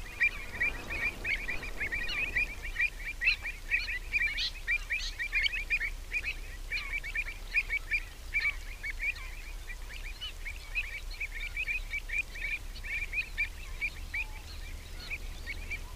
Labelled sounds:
Pied Avocet (Recurvirostra avosetta)